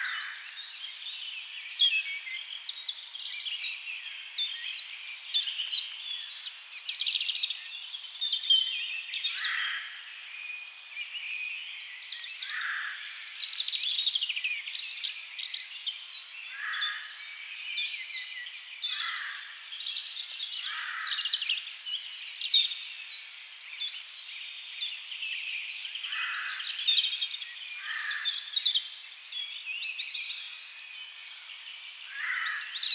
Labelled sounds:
European Robin (Erithacus rubecula)
- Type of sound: song